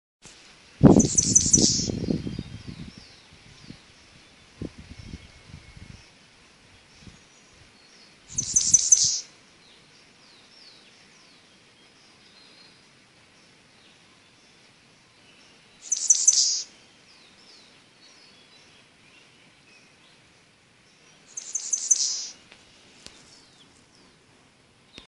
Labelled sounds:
Peg-billed Finch (Acanthidops bairdi)
- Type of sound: call
- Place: Sendero Los Quetzales, Chiriqui Province, Panama
- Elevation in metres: 2200
- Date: 2015-03-15 11:30
- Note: Male individual calling atop a seeding bamboo patch (Chusquea sp.)